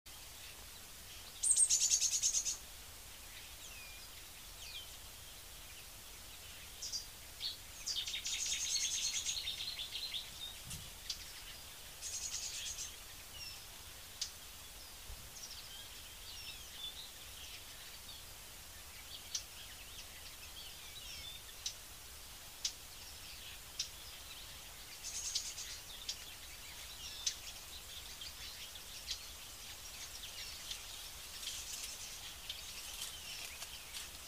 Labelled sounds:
Common Linnet (Linaria cannabina)
- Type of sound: call, flight call, song
- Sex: female, male
- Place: arroyo algarbe, hinojos, huelva, andalucía, Spain
- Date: 2016-01-14
- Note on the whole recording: Parte 1 de 9. Como este arroyo posee árboles en medio de un intrincado zarzal allí los pardillos se sienten seguros para socializar, descansar y acudir por la noche a dormir. Este songscape de pardillo representa la actividad de estas aves allí a lo largo de la tarde, y a pesar de que se escuchan otras muchas especies el pardillo siempre está presente en mayor o menor medida. En general la zona es un cauce de arroyo casi seco, a penas con algunos charcos por la poca precipitación que ha habido este otoño, rodeado de todo un mosaico de ecosistemas. En parte de las orillas persiste lo que sería la vegetación natural, que serían grandes álamos, tarajales y carrizos, pero los agricultores han mondado gran parte de la estructura vegetal del cauce. Más allá se alternan pinares, restos de alcornocales, eriales, algún viñedo y cercados para ganado. El tramo en el que está hecha la grabación conserva un tipido zarzal alternado con carrizales y algunos álamos dentro de esa maraña vegetal. Además concserva algo de corriente y dado que tuvo agua en lo peor del verano estuvo actuando de bebedero